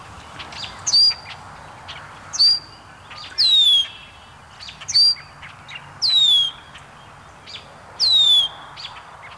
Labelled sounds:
Red-winged Blackbird (Agelaius phoeniceus)
- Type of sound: call
- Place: our Winds Farm, Tabernacle, NJ, United States
- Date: 2003-06-10
- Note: three 'zeer' and three clear, descending 'teeeew' alarm calls of the male